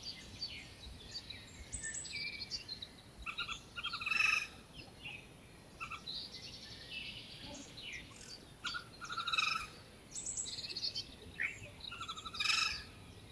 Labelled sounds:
Eurasian Jay (Garrulus glandarius)
- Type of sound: song